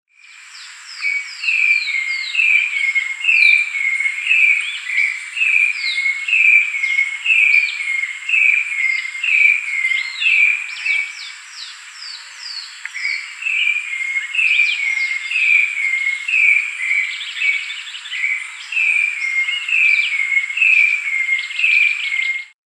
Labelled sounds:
Cocoa Thrush (Turdus fumigatus)
- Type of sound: song
- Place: Caño Colorado, Monagas, Venezuela
- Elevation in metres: 0
- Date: 1994-05-22
- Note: ID certainty 100%. (Archiv. tape 10 side A track 21 seq. A)